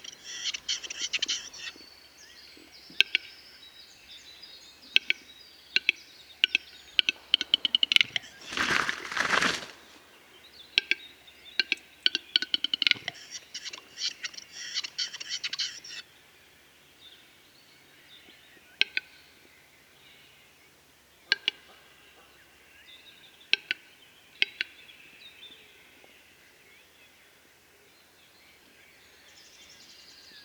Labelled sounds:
Western Capercaillie (Tetrao urogallus)
- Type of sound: song